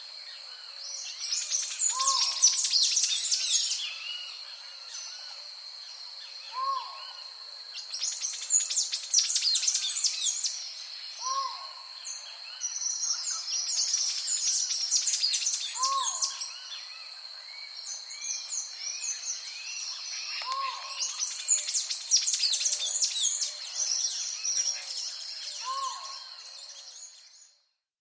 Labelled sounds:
Palm Tanager (Thraupis palmarum)
- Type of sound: song
- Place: Reserva Ecológica de Guapi Açu (REGUA), RJ, Brazil
- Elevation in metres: 30
- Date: 2015-08-26 08:00